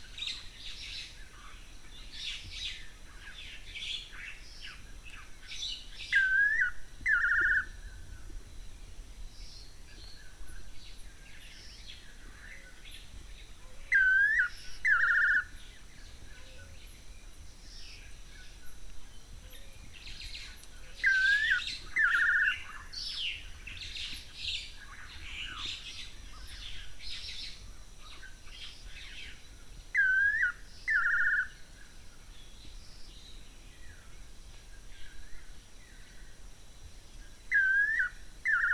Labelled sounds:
Black-shouldered Nightjar (Caprimulgus nigriscapularis)
- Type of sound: song